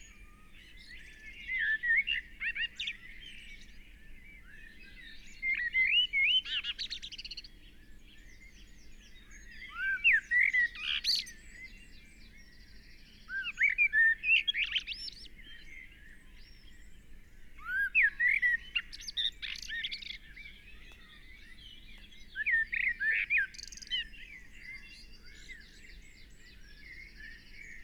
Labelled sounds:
Common Blackbird (Turdus merula)
- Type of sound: song